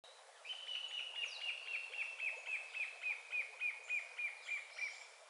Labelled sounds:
Pacific Hornero (Furnarius cinnamomeus)
- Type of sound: song
- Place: Loja, Ecuador
- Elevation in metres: 480
- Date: 2013-10-22 09:00